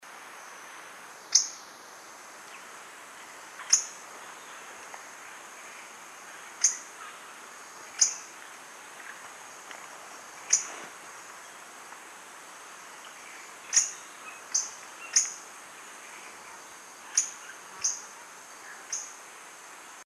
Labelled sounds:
Slate-colored Grosbeak (Saltator grossus)
- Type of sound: call
- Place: Rio Chandless, Parque Estadual Chandless, Manoel Urbano, Acre, Brazil
- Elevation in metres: 190
- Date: 2008-02-16 12:51
- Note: DCB 602-6a